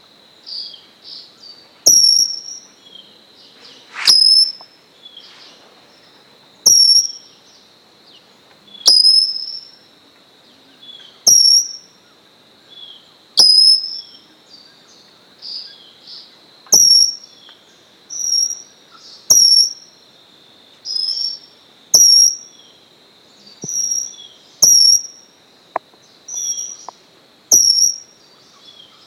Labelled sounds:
Pygmy Cupwing (Pnoepyga pusilla)
- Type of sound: song
- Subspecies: everetti
- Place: Kelimutu, Kabupaten Ende, Nusa Tenggara Timur, Indonesia
- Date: 1998-08-22